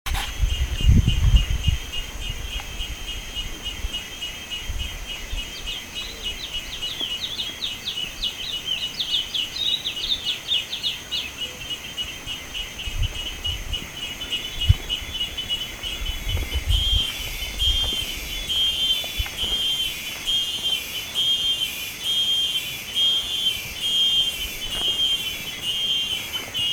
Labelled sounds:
Large-billed Seed Finch (Sporophila crassirostris)
- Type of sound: song
- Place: Quinchia, Departamento de Risaralda, Colombia
- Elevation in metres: 1650
- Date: 2012-07-21 07:21